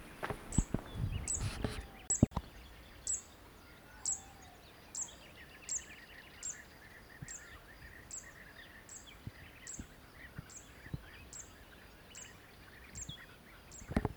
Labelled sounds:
Zitting Cisticola (Cisticola juncidis)
- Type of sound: song
- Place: Boujan-sur-Libron, Hérault, Occitanie, France
- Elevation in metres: 50
- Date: 2020-05-06 20:30